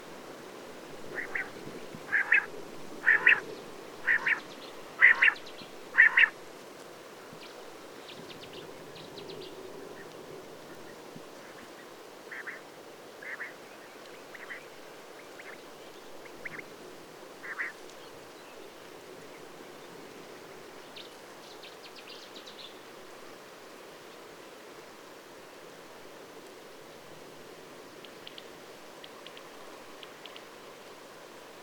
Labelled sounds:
Common Quail (Coturnix coturnix)
- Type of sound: advertising call
- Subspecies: coturnix
- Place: Blagadarnoe, Kazakhstan
- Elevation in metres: 1078
- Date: 2011-05-23 20:18
- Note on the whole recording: part 1